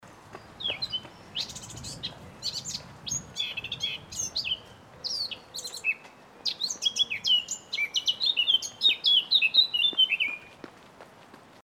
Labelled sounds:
Eurasian Blackcap (Sylvia atricapilla)
- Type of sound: song
- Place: London Borough of Tower Hamlets (near London), Greater London, England, United Kingdom
- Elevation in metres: 20
- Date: 2015-05-02 09:30